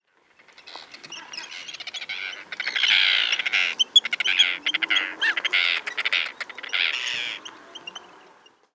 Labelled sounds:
Arctic Tern (Sterna paradisaea)
- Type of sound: alarm call, call, flight call
- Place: Holm, Øksnes, Nordland, Norway
- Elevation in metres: 0
- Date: 2021-06-12 19:45